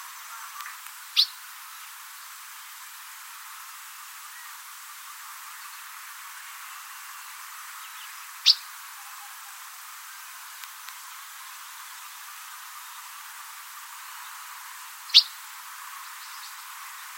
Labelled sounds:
Large-billed Seed Finch (Sporophila crassirostris)
- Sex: female
- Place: Reserva Natural La Montaña del Ocaso, Quimbaya, Quindío, Colombia
- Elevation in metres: 1000
- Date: 2010-04-25 16:00
- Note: Ref OCA118. Female in Nest